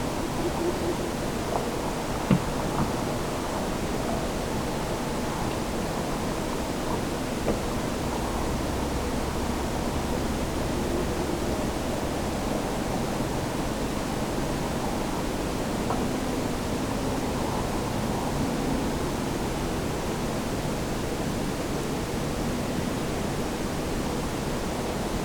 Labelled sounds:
Ural Owl (Strix uralensis)
- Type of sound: song
- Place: Rörsby, Uppsala, Uppsala län, Sweden
- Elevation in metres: 30
- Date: 2021-01-24 16:35
- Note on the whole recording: Defensivläte